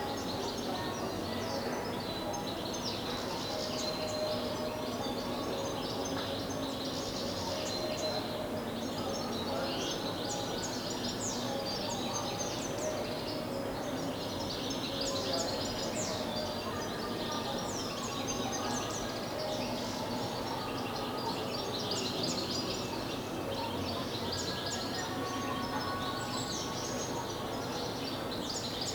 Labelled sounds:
European Goldfinch (Carduelis carduelis)
- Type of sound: song